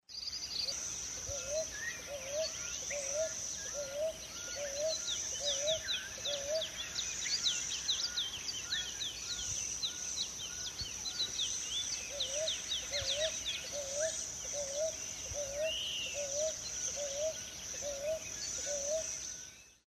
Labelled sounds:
Ruddy Ground Dove (Columbina talpacoti)
- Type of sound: song
- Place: Momotombo, Nicaragua
- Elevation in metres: 0
- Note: rythmic & nasal